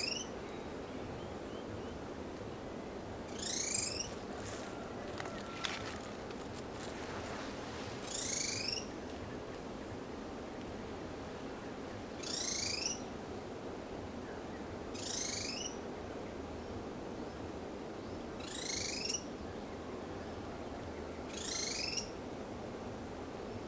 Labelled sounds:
Rufous-breasted Wren (Pheugopedius rutilus)
- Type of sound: call